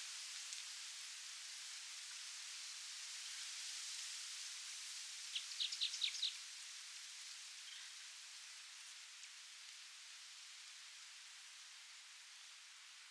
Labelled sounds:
Canyon Towhee (Melozone fusca)
- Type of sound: song